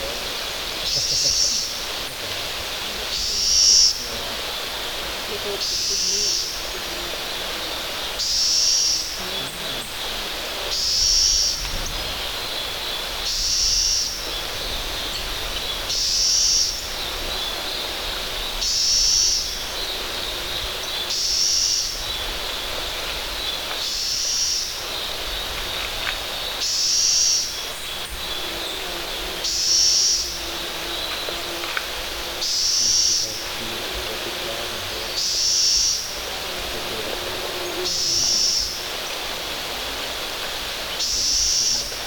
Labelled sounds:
Flame-throated Warbler (Oreothlypis gutturalis)
- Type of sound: song
- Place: Bajo Gloria, Genesis II Natural Area, Costa Rica
- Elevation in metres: 2300
- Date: 1992-03-23